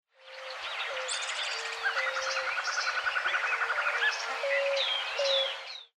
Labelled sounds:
Collared Antshrike (Thamnophilus bernardi)
- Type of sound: song
- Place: Machalilla NP, Manabí, Ecuador
- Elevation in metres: 120
- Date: 1993-12-30 07:00